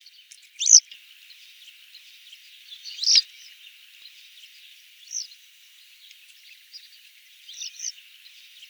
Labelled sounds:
Western Yellow Wagtail (Motacilla flava)
- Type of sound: flight call
- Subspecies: feldegg
- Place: Diaccia Botrona marsh, Castiglione della Pescaia, Italy
- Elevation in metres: 0
- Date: 2013-05-04 14:30